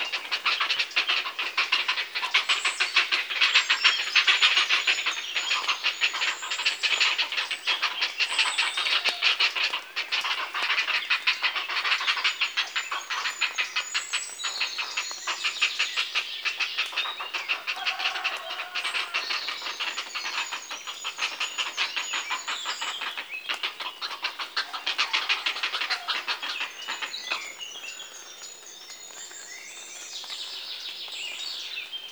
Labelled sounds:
Grey Heron (Ardea cinerea)